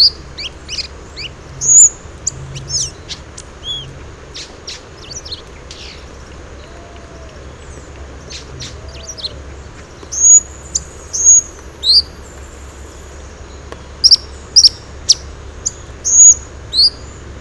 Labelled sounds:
Scaly-breasted Hummingbird (Phaeochroa cuvierii)
- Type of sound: song